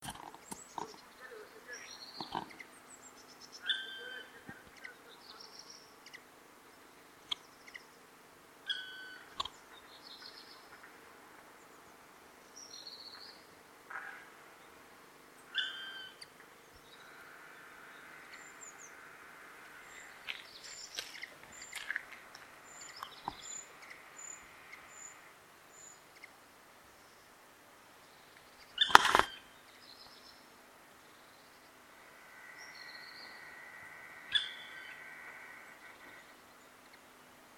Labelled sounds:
Black Woodpecker (Dryocopus martius)
- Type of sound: song
- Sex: male
- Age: adult
- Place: Mušovića Rijeka, Opština Kolašin, Montenegro
- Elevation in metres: 1400
- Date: 2021-07-20 09:00